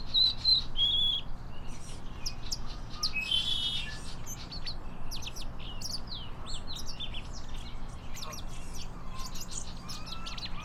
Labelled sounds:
Golden-crowned Sparrow (Zonotrichia atricapilla)
- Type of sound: song